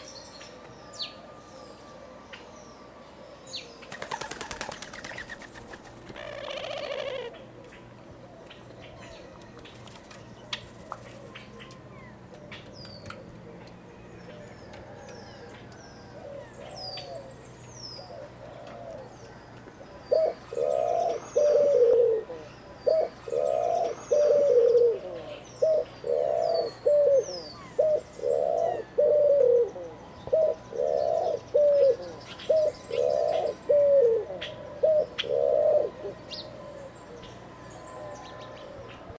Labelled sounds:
African Collared Dove (Streptopelia roseogrisea)